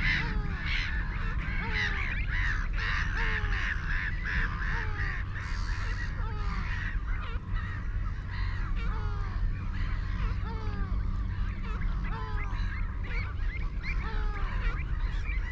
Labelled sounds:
Black-headed Gull (Chroicocephalus ridibundus)
- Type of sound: call